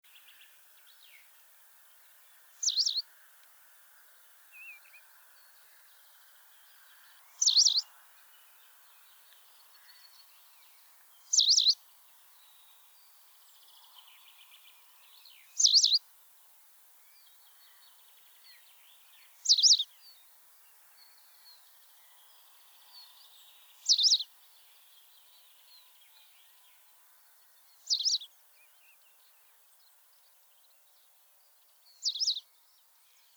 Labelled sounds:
White Wagtail (Motacilla alba)
- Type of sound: call
- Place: Egelsee near Hofstetten, Landsberg/L., Oberbayern, Bayern, Germany
- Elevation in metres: 650
- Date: 2016-06-06 06:58
- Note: sitting on a fence in its breeding area